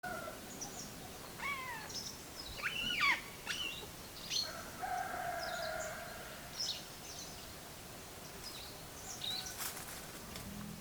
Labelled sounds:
Eurasian Jay (Garrulus glandarius)
- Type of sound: call
- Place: Bursak, Ibresinsky District, Chuvashia, Russian Federation
- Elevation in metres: 140
- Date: 2019-09-10 06:00